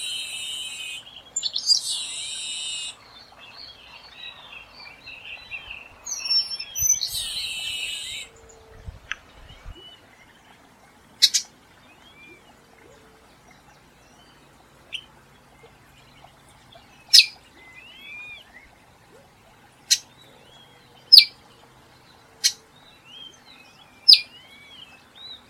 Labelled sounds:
Chestnut-capped Blackbird (Chrysomus ruficapillus)